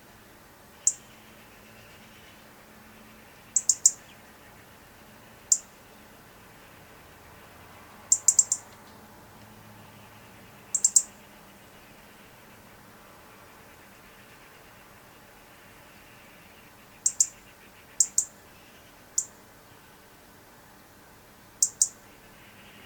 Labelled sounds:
European Robin (Erithacus rubecula)